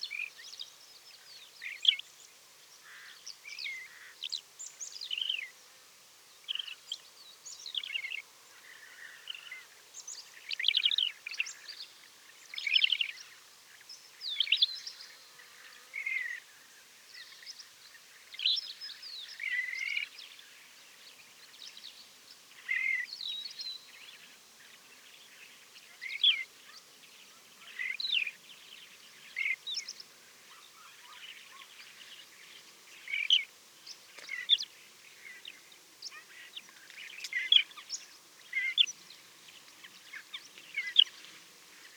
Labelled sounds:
Iberian Grey Shrike (Lanius meridionalis)